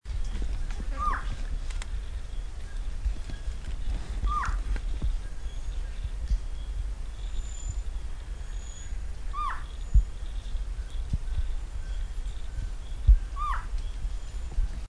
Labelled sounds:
Amazonian Antshrike (Thamnophilus amazonicus)
- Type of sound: call
- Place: Brazil Tucuruí dam, right margin of the lake, state of Pará, Brazil
- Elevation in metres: 70
- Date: 2006-11-20 09:30